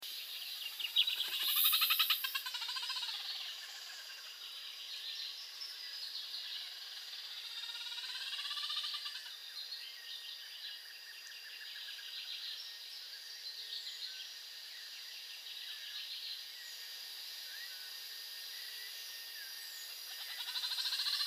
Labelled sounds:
Bolivian Recurvebill (Syndactyla striata)
- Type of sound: song
- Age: adult
- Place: Refugio Volcanes, Samaipata, Florida, Santa Cruz Department, Bolivia
- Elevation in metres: 1000
- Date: 2021-11-24 05:30
- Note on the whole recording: entire short series of 'songs' from light bamboo understory of forest; not seen; at around official sunrise time (though overcast)